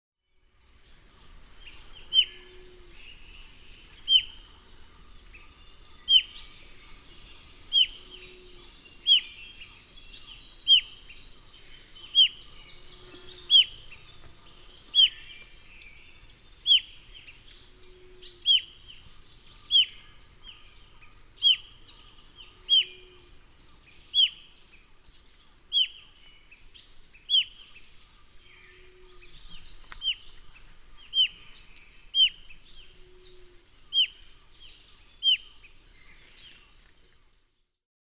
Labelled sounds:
Guatemalan Tyrannulet (Zimmerius vilissimus)
- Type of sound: call
- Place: Rey Tepepul, Sololá, Guatemala
- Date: 2024-02-12 07:00